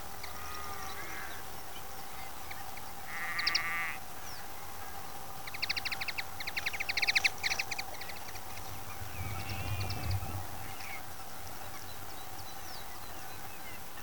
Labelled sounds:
Common Linnet (Linaria cannabina)
- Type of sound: song